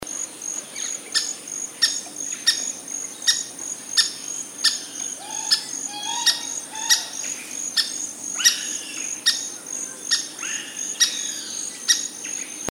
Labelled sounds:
Streaked Flycatcher (Myiodynastes maculatus)
- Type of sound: call
- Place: Ilha Marchantaria, south of Manaus, Brazil
- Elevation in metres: 10
- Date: 2001-06-30 09:41
- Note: Downstream end of island - flooded grass, bushes and cecropias